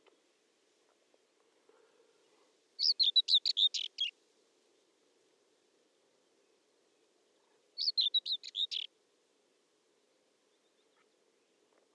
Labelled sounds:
Common Whitethroat (Curruca communis)